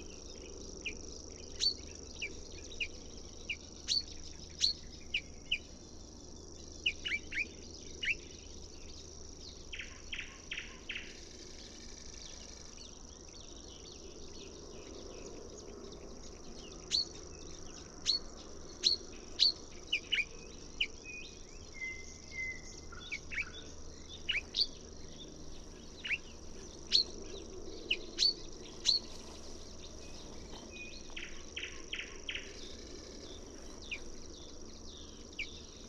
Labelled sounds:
Marsh Warbler (Acrocephalus palustris)